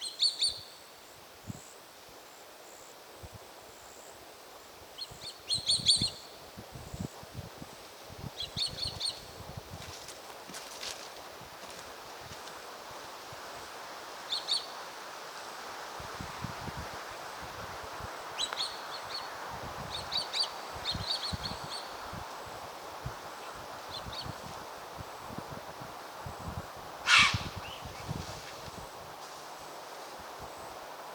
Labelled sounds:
Swallow-tailed Kite (Elanoides forficatus)
- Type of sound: call